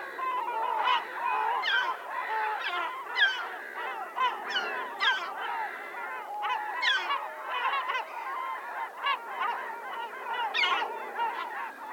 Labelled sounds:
Yellow-legged Gull (Larus michahellis)
- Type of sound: flight call